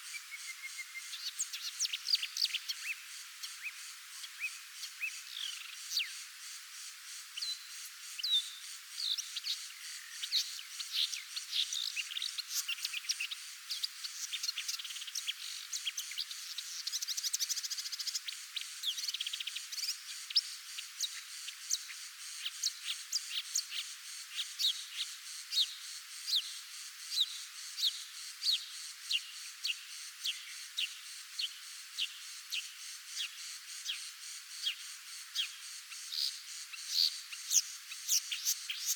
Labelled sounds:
Marsh Warbler (Acrocephalus palustris)
- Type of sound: song